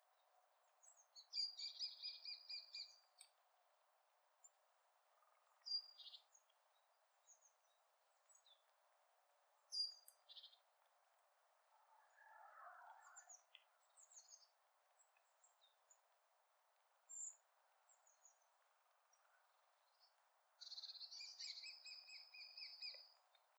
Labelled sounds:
Lesser Spotted Woodpecker (Dryobates minor)
- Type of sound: call
- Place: Oder-Spree (near Storkow (Mark)), Brandenburg, Germany
- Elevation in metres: 40
- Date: 2020-01-27 08:37